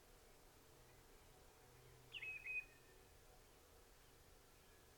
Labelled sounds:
Common Redshank (Tringa totanus)
- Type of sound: nocturnal flight call
- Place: Minnertsga, Waadhoeke, Friesland, Netherlands
- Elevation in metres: 0
- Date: 2022-04-29 05:00